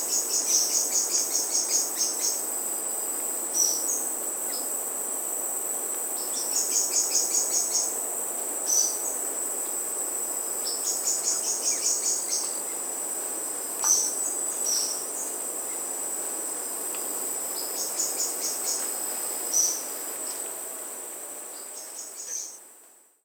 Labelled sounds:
Checker-throated Stipplethroat (Epinecrophylla fulviventris)
- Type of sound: call